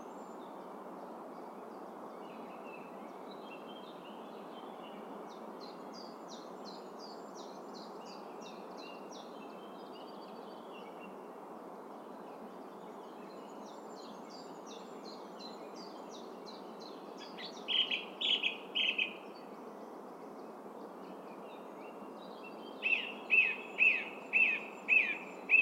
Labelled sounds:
Song Thrush (Turdus philomelos)
- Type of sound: song